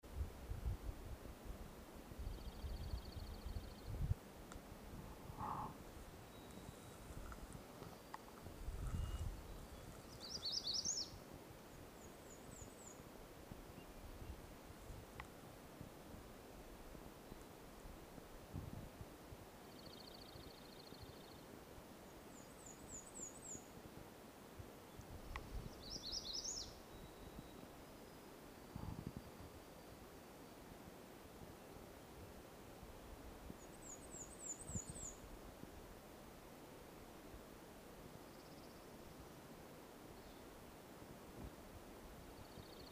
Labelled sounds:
Magnolia Warbler (Setophaga magnolia)
- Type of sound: song
- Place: Division No. 7, Subd. D (near Sandringham), Division No. 7, Newfoundland and Labrador, Canada
- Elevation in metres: 190
- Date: 2015-06-13 15:00
- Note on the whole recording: Recorded on Ochre Hill, Terra Nova National Park, Newfoundland. Remarkably, this appears to be the first recording of Dark-eyed Junco (Junco hymenalis) and Black-and-White Warbler (Mniotilta varia) from the island of Newfoundland in the xeno-canto archive